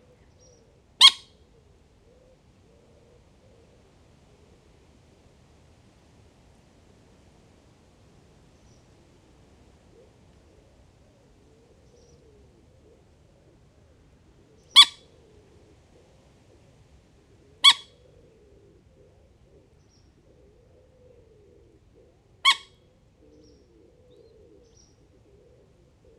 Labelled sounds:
Common Moorhen (Gallinula chloropus)
- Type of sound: alarm call